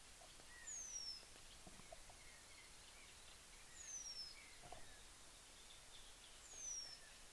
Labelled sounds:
Eurasian Penduline Tit (Remiz pendulinus)
- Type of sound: call
- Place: Montsià (near Riumar), Tarragona, Catalunya, Spain
- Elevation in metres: 0
- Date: 2021-06-12 08:00